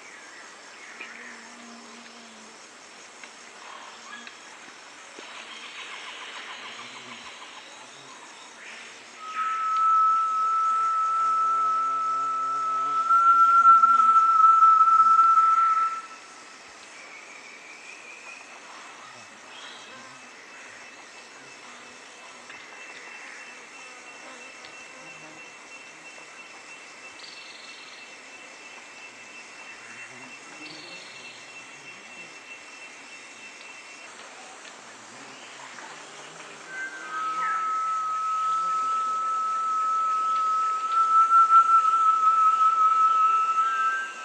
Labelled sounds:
Brazilian Tinamou (Crypturellus strigulosus)
- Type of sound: song